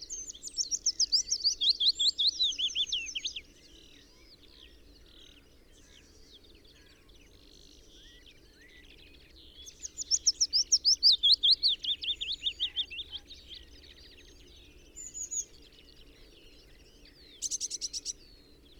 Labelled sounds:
Willow Warbler (Phylloscopus trochilus)
- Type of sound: song